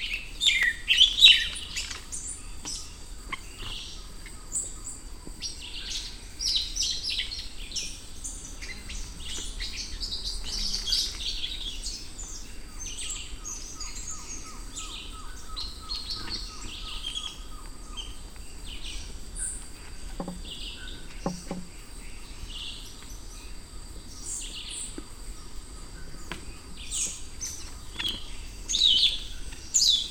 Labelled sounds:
Yellow-legged Thrush (Turdus flavipes)
- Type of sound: song